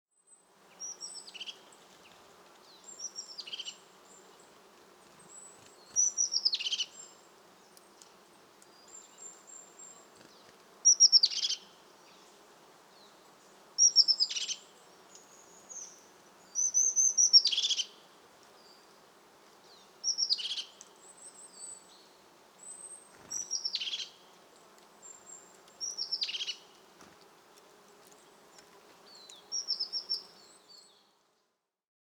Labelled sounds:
European Crested Tit (Lophophanes cristatus)
- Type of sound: call
- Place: Sainte-Colombe-sur-Guette, Aude, Occitanie, France
- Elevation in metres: 1200
- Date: 2022-10-30 12:10